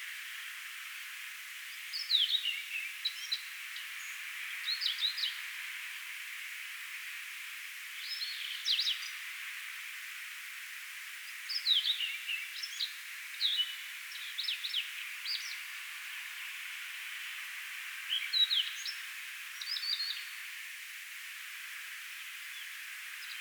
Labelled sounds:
Siberian Rubythroat (Calliope calliope)
- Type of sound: song